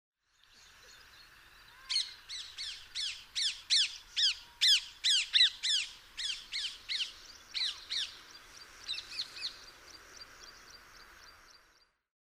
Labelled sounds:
Rose-ringed Parakeet (Psittacula krameri)
- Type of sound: call, flight call
- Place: Bahla, Ad Dakhiliyah ‍Governorate, Oman
- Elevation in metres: 600
- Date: 2023-01-30 11:00